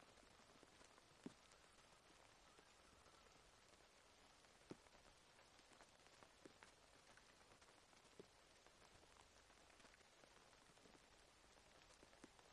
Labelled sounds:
Common Loon (Gavia immer)
- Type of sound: call